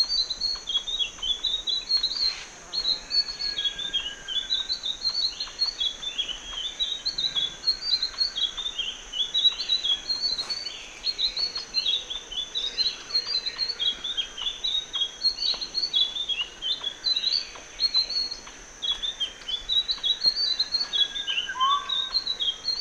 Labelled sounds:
Forest Robin (Stiphrornis erythrothorax)
- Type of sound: song